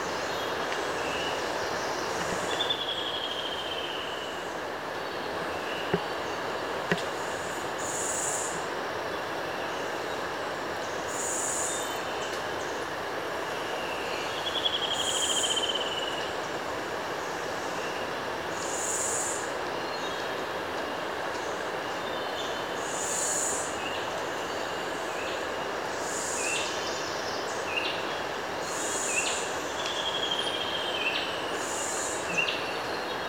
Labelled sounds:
Yellow-breasted Antwren (Herpsilochmus axillaris)
- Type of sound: song